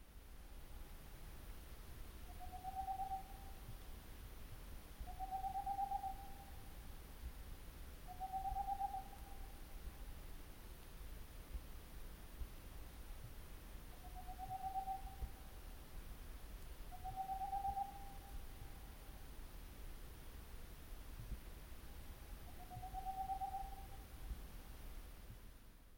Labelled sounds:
Boreal Owl (Aegolius funereus)
- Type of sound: song
- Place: Baden-Württemberg (near Burladingen), Tübingen, Baden-Württemberg, Germany
- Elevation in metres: 850
- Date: 2017-03-22 21:00